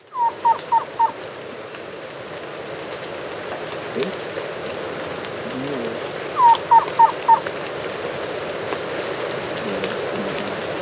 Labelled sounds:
Amazonian Antpitta (Hylopezus berlepschi)
- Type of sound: song
- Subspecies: berlepschi
- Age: adult
- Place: Parque Nacional da Amazonia, Itaituba, State of Pará, Brazil
- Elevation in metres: 100
- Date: 2023-06-18 10:00